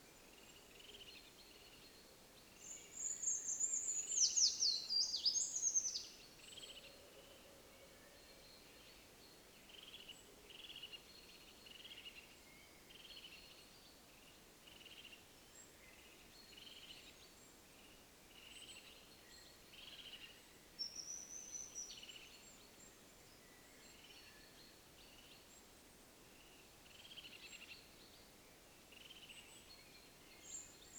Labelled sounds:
Eurasian Treecreeper (Certhia familiaris)
- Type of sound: song